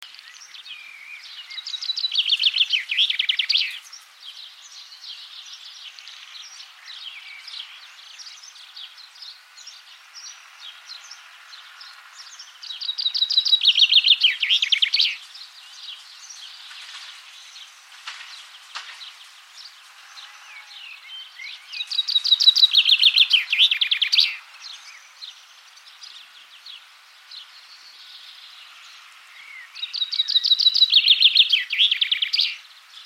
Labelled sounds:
Common Chaffinch (Fringilla coelebs)
- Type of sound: song
- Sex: male
- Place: Agia Marina, Chania, Crete, Greece
- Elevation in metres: 20
- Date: 2015-06-19 19:25